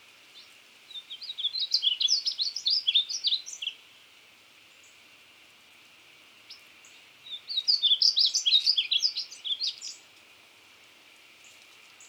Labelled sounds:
Painted Bunting (Passerina ciris)